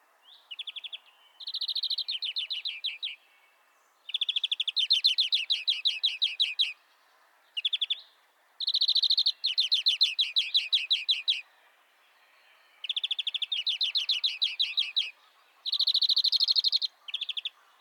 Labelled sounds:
European Greenfinch (Chloris chloris)
- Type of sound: call
- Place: Asköviken, Västerås, Sweden
- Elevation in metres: 20
- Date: 2016-04-03 05:56
- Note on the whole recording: Calls froma bird in a thick bush at the edge of a field